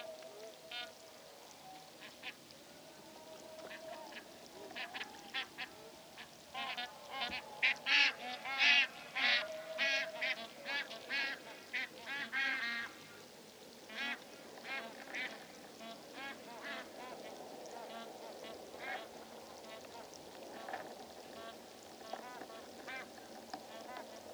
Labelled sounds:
Bar-headed Goose (Anser indicus)
- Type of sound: nocturnal flight call